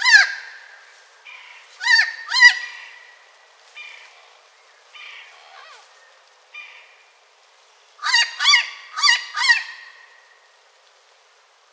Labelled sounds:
Cuban Crow (Corvus nasicus)
- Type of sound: song